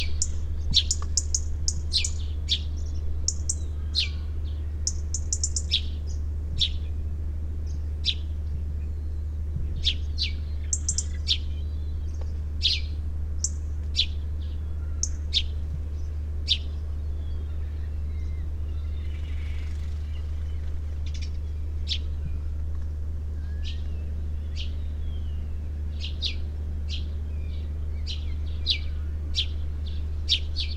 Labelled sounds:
Eurasian Tree Sparrow (Passer montanus)
- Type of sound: call
- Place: Tory Island, County Donegal, County Donegal, Ireland
- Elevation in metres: 10
- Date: 2021-08-27 09:00